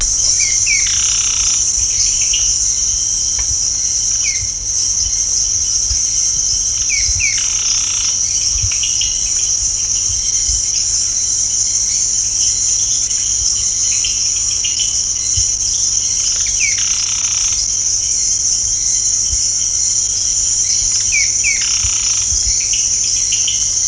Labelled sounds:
Eastern Woodhaunter (Automolus subulatus)
- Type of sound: song
- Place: Cocha Cashu Biological Station, Manu National Park, Peru
- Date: 2001-10-06
- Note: Response to playback. Bird approached on playback. several bursts with trill in between. Habitat: Evergreen lowland forest, Flood plain forest. Ref: CC12B359